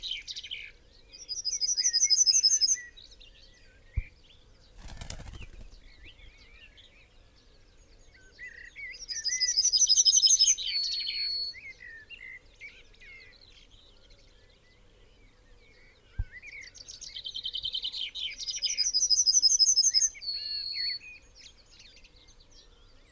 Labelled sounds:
Yellowhammer (Emberiza citrinella)